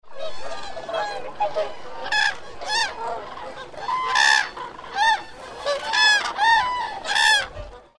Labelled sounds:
Common Crane (Grus grus)
- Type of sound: call
- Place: Hornborgarsjön, Västergötland, Sweden
- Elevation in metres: 120
- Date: 2009-03-27 12:00
- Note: Social calls from feeding birds at the huge spring staging site